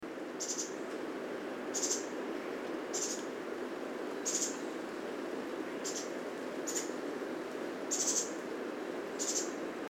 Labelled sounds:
Sharp-tailed Streamcreeper (Lochmias nematura)
- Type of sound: call
- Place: Itatiaia NP, RJ, Brazil
- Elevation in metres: 1000
- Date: 2010-08-31 12:35
- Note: Id supported by Nacho Areta